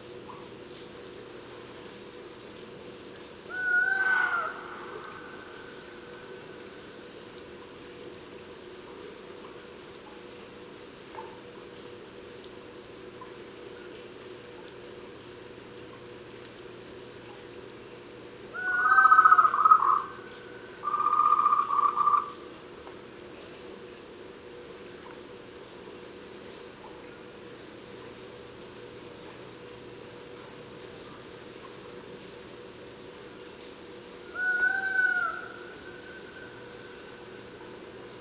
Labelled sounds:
Brown Wood Owl (Strix leptogrammica)
- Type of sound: song